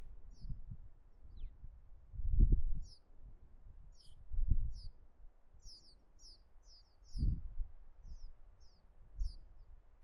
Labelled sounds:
White-winged Snowfinch (Montifringilla nivalis)
- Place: Arrondissement de Carpentras (near Bédoin), Vaucluse, Provence-Alpes-Côte d'Azur, France
- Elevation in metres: 1500
- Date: 2023-12-09 13:00